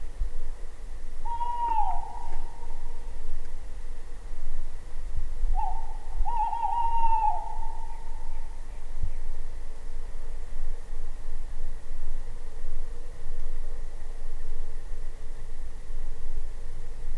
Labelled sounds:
Tawny Owl (Strix aluco)
- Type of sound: song
- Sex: male
- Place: Biebrza Marshes, Poland
- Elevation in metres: 110
- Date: 2018-04-28 23:10